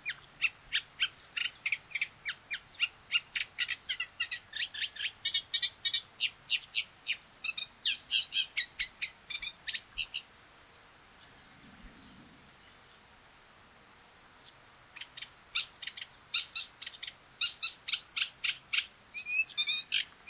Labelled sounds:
Eurasian Reed Warbler (Acrocephalus scirpaceus)
- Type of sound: song